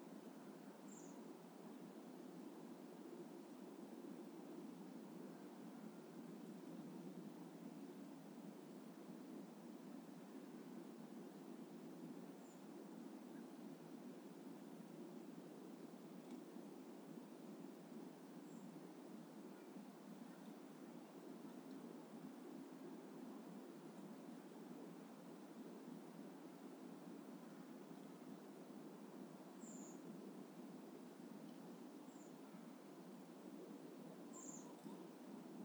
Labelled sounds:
Redwing (Turdus iliacus)
- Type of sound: call